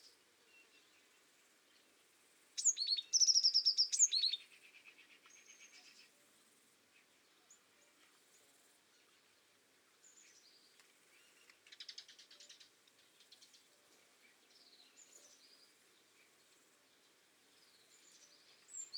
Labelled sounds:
Azure Tit (Cyanistes cyanus)